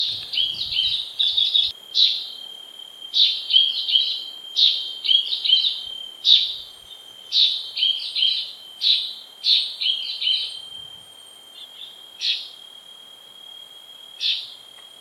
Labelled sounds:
Sultan Tit (Melanochlora sultanea)
- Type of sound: call
- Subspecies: flavocristata
- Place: Kledang Saiong Forest Eco Park (near Ipoh), Perak, Malaysia
- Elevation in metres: 110
- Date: 2022-07-07 11:10